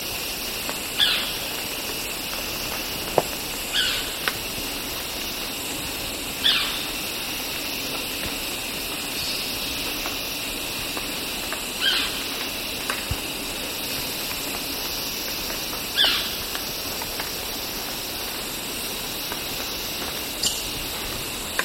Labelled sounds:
Long-billed Honeyeater (Melilestes megarhynchus)
- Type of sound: song
- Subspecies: megarhynchus
- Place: Kuala Kencana, Freeport, Papua, Indonesia
- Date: 2002-04-07 08:30